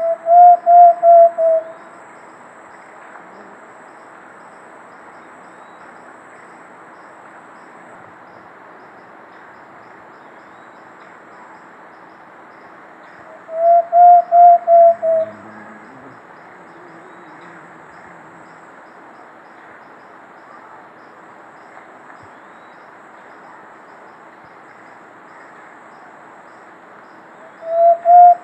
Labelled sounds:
Thrush-like Antpitta (Myrmothera campanisona)